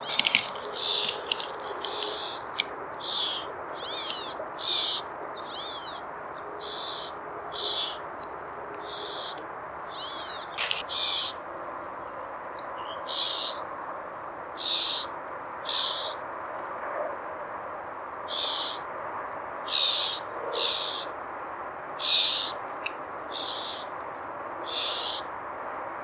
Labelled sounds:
California Gnatcatcher (Polioptila californica)
- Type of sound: call
- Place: San Elijo Lagoon, San Diego County, California, United States
- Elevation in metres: 0
- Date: 2021-03-16 09:00